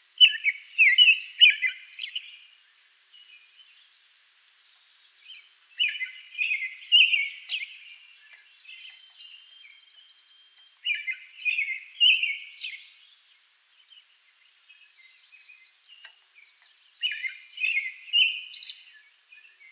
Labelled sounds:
American Robin (Turdus migratorius)
- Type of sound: song